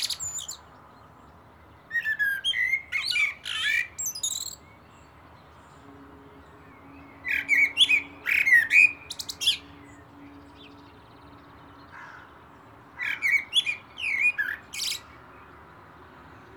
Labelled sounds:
Common Blackbird (Turdus merula)
- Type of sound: song